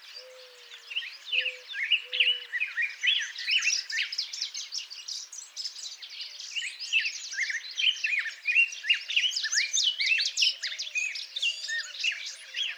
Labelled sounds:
Black-headed Grosbeak (Pheucticus melanocephalus)
- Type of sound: song